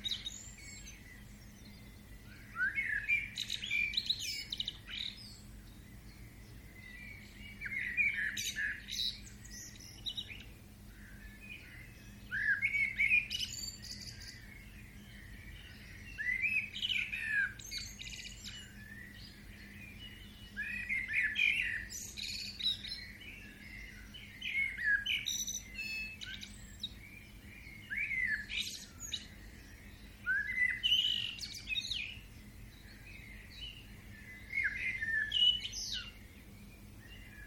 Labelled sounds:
Common Blackbird (Turdus merula)
- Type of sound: song